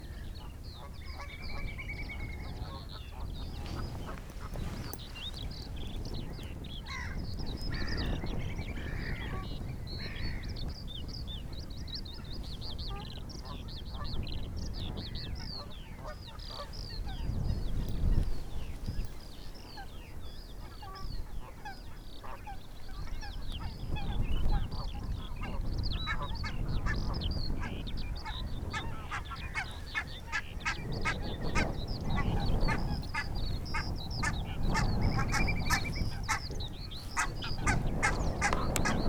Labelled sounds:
Eurasian Whimbrel (Numenius phaeopus)
- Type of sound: flight call
- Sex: male
- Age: adult
- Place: Arrondissement Sint-Niklaas (near Beveren), Oost-Vlaanderen, Vlaams Gewest, Belgium
- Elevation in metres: 0
- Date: 2023-04-16 08:30
- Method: in the hand
- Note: lots of noise on the foreground